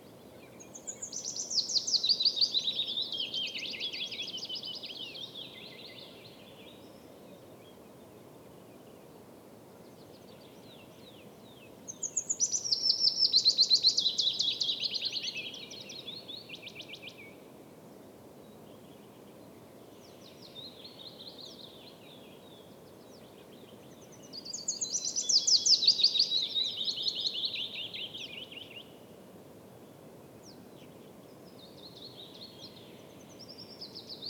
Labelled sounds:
Willow Warbler (Phylloscopus trochilus)
- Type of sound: song